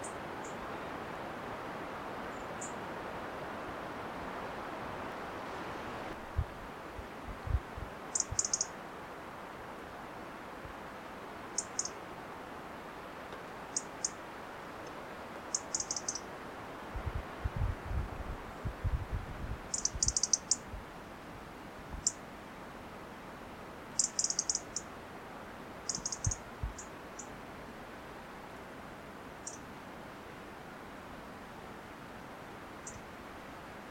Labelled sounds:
European Robin (Erithacus rubecula)
- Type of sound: call